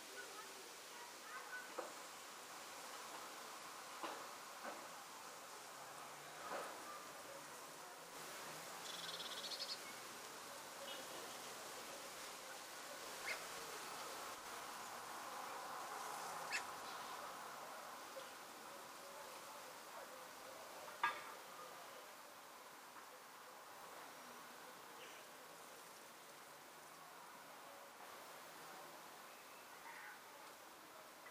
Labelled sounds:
Eurasian Magpie (Pica pica)